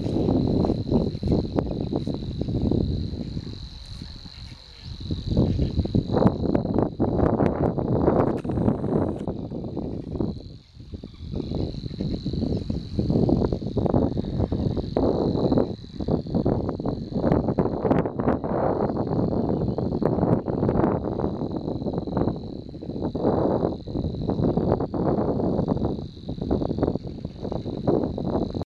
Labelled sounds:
Savi's Warbler (Locustella luscinioides)
- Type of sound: song